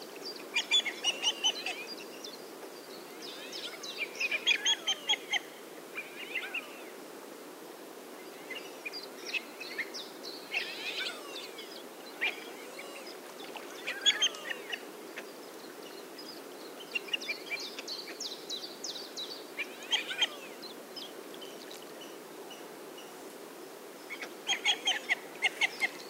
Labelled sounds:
Common Pochard (Aythya ferina)
- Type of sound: Courtship calls